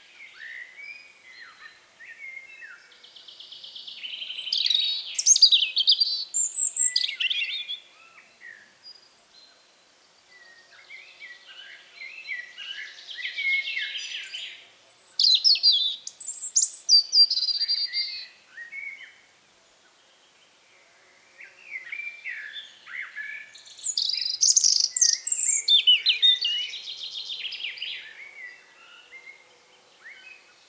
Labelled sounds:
European Robin (Erithacus rubecula)
- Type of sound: song